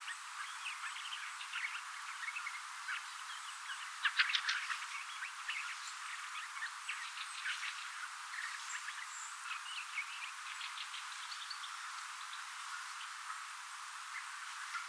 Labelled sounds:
Fieldfare (Turdus pilaris)
- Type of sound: call, song, subsong
- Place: Siebentischwald, Augsburg, Bavarian Swabia, Bavaria, Germany
- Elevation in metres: 500
- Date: 2014-10-25 10:30
- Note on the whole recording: 'flock of 70(?) birds'...at 03:14, 03:17 is flight call --same birds as XC200065 - XC200066 - XC200068 - XC200069 -- -In in mixed forest---Tur. merula: 'pook and chook call'&'call -young bird'